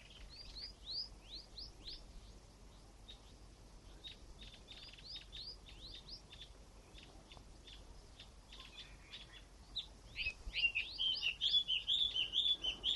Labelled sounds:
Spiny Babbler (Turdoides nipalensis)
- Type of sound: song